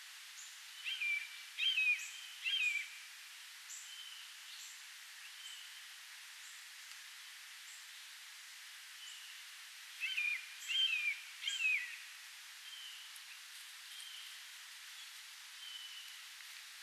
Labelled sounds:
Red-shouldered Hawk (Buteo lineatus)
- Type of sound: flight call